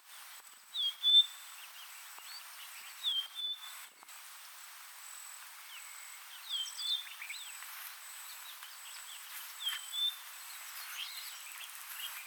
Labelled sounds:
Salvadori's Seedeater (Crithagra xantholaema)
- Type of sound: call